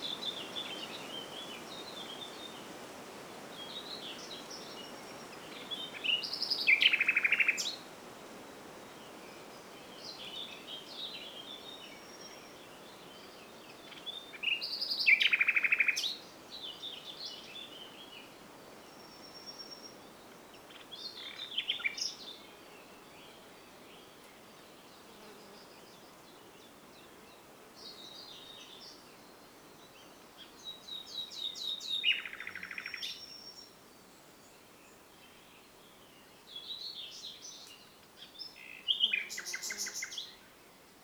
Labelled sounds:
Common Nightingale (Luscinia megarhynchos)
- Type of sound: song